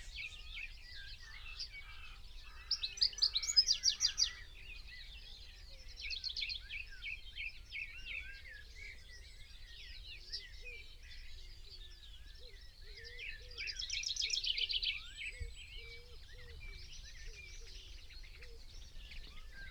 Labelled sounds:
European Goldfinch (Carduelis carduelis)
- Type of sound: song